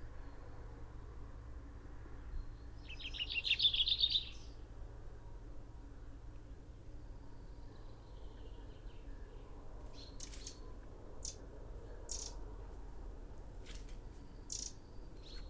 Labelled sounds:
Common Chaffinch (Fringilla coelebs)